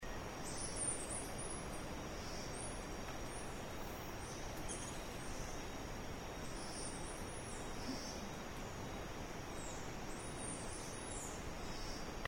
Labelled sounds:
Black-headed Brushfinch (Arremon atricapillus)
- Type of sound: song
- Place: Montezuma Peak Road, Pueblo Rico, Risaralda, W Andes - Tatama National Park, Colombia
- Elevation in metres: 1300
- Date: 2012-05-22 18:00